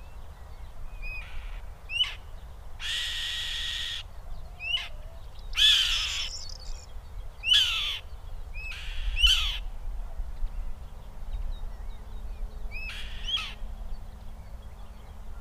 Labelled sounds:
Black-winged Kite (Elanus caeruleus)
- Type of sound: alarm call